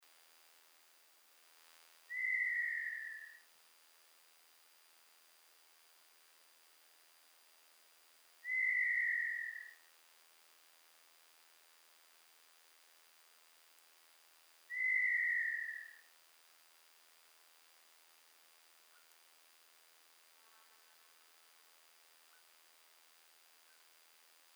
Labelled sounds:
Montezuma Quail (Cyrtonyx montezumae)
- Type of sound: call
- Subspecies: mearnsi
- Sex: male
- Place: Onion Saddle, Chiricahua Mountains, Cochise County, Arizona, United States
- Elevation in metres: 2200
- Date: 2013-04-21 07:22
- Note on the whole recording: Individual No 3 recorded here today